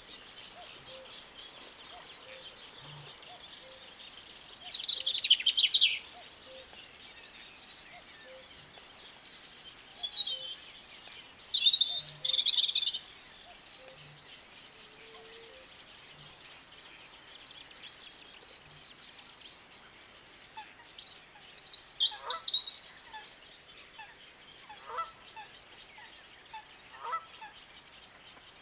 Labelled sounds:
European Robin (Erithacus rubecula)
- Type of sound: song